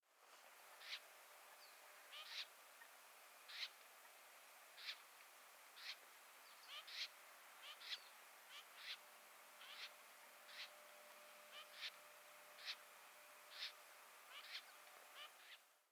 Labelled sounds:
Common Snipe (Gallinago gallinago)
- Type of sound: call
- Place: Tarragonès (near Vila-seca), Tarragona, Catalunya, Spain
- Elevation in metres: 20
- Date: 2020-10-18 12:00